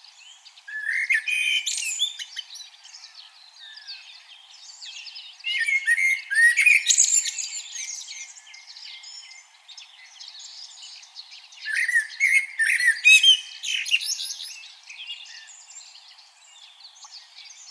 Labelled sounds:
Common Blackbird (Turdus merula)
- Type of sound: song